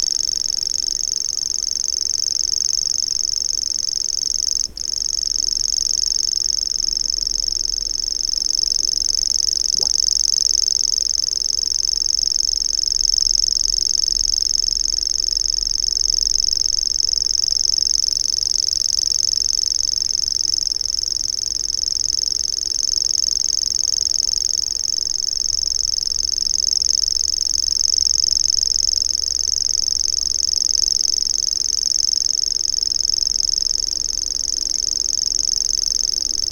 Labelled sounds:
Common Grasshopper Warbler (Locustella naevia)
- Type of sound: song